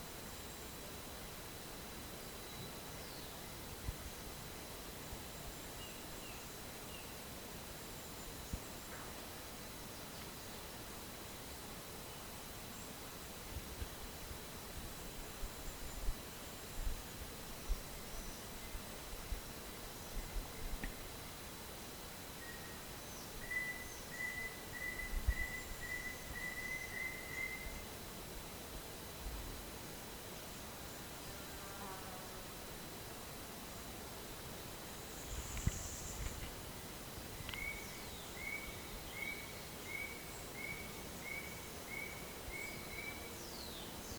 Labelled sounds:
Chestnut-naped Antpitta (Grallaria nuchalis)
- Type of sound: song